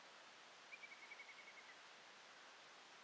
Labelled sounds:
Little Grebe (Tachybaptus ruficollis)
- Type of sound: nocturnal flight call
- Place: Écretteville-lès-Baons, Seine-Maritime, Normandie, France
- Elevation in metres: 130
- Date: 2020-04-09 01:00